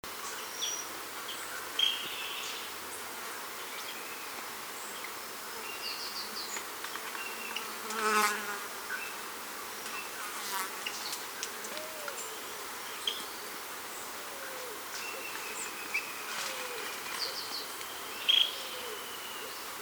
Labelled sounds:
Hangnest Tody-Tyrant (Hemitriccus nidipendulus)
- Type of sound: call
- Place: 6km north of Perequê, RJ, Brazil
- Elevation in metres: 20
- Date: 2002-08-01 11:45
- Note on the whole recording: dense secondary scrub - same bird(s) as in XC81585 and XC284338